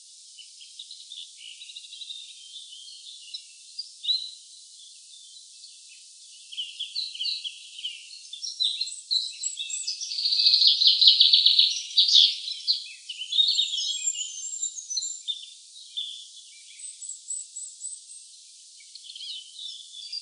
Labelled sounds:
Goldcrest (Regulus regulus)
- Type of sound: song